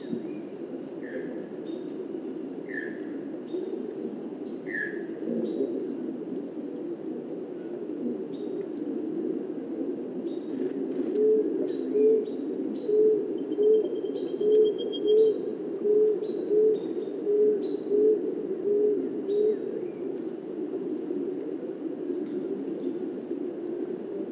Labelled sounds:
Black-spotted Barbet (Capito niger)
- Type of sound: song